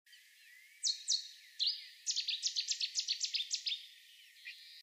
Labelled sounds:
Cetti's Warbler (Cettia cetti)
- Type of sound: song
- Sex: male
- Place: parque del alamillo, sevilla, andalucía, Spain
- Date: 2015-03-14